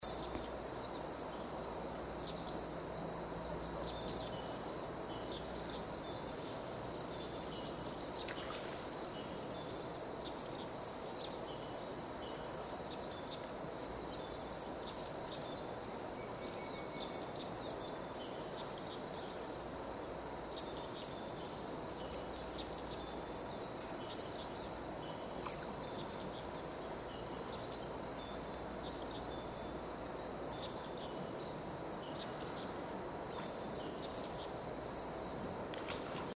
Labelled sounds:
Common Kingfisher (Alcedo atthis)
- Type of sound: call
- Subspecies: bengalensis
- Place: Jiji Township, Nantou County, Taiwan Province, Taiwan
- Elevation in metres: 260
- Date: 2017-01-20 07:00
- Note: Probably given by a male attempting to woo a female. Same pair as XC357709